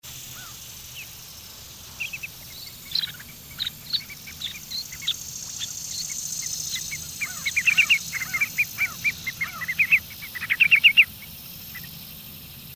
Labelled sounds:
Lesser Yellowlegs (Tringa flavipes)
- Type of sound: call, flight call
- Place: Rankin Bottoms, White Pine, Tennessee, United States
- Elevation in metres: 200
- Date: 2011-08-24
- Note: One of four birds that took fligth with the sandpiper and joined three others in a muddy shallow pool